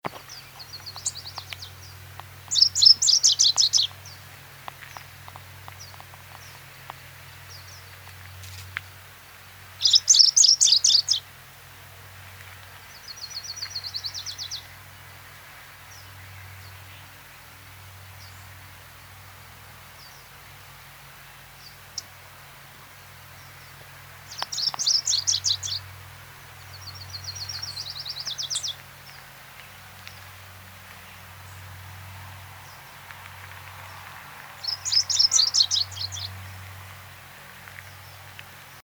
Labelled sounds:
MacGillivray's Warbler (Geothlypis tolmiei)
- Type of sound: call, song
- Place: Corn Creek Field Station, Desert NWR, NV, United States
- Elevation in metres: 900
- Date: 2018-05-22 09:00